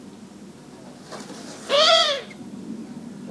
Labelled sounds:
Eurasian Collared Dove (Streptopelia decaocto)
- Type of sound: flight call
- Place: Knott End-on-Sea, Fylde, Lancashire, England, United Kingdom
- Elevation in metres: 0
- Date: 2018-07-10 05:52